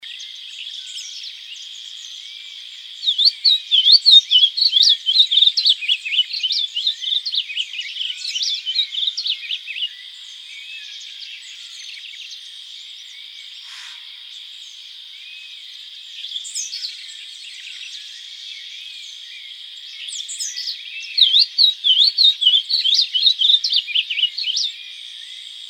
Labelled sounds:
Grey-crowned Yellowthroat (Geothlypis poliocephala)
- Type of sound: song
- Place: Puntarenas, Costa Rica
- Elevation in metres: 1400
- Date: 2013-05-26 05:10